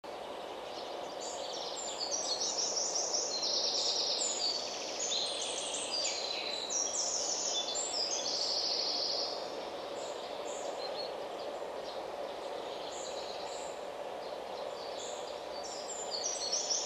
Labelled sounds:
Eurasian Wren (Troglodytes troglodytes)
- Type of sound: song
- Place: Jeziorki, Gmina Stęszew, Poland
- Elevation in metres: 90
- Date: 2012-06-23 04:46